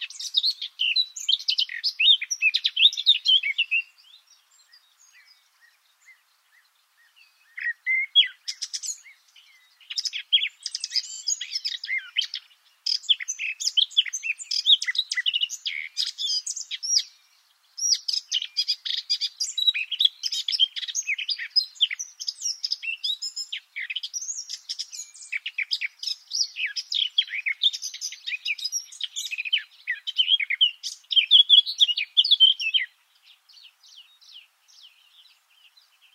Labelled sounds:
Eurasian Blackcap (Sylvia atricapilla)
- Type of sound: song